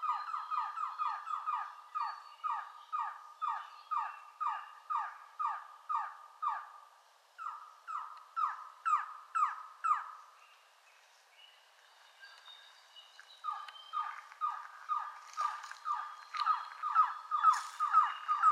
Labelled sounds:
Mountain Trogon (Trogon mexicanus)
- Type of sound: song